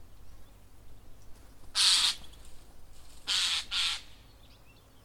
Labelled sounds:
Eurasian Jay (Garrulus glandarius)
- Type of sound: call
- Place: Alt Camp (near El Pla de Santa Maria), Tarragona, Catalunya, Spain
- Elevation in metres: 320
- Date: 2020-11-16 08:30